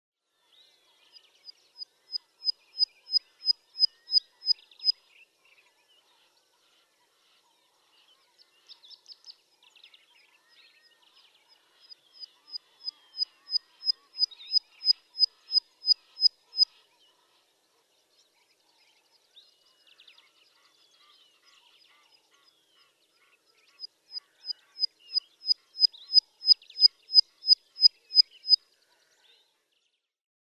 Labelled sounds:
Neddicky (Cisticola fulvicapilla)
- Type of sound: song
- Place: South of Swellendam, Western Cape, South Africa
- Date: 2017-09-27 07:30